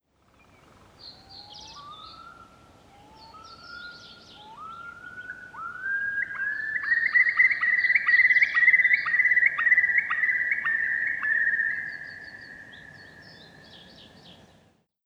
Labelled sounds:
Eurasian Curlew (Numenius arquata)
- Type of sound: song
- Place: Skärjavan, Rönnholm, Nordmaling Municipality, Västerbottens län, Sweden
- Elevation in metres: 10
- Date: 2021-04-25 06:00